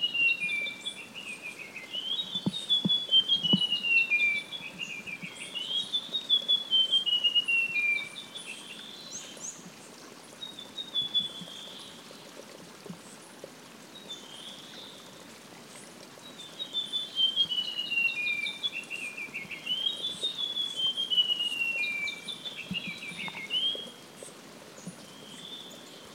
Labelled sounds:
Russet-crowned Warbler (Myiothlypis coronata)
- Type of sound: song